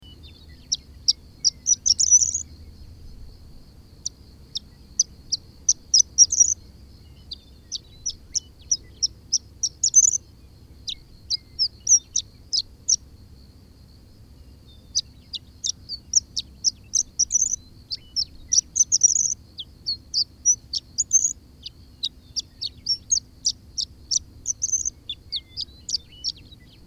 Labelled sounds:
Horned Lark (Eremophila alpestris)
- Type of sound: song
- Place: Deer Creek Hills Preserve, Sacramento County, California, United States
- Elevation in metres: 110
- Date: 2014-04-15 09:12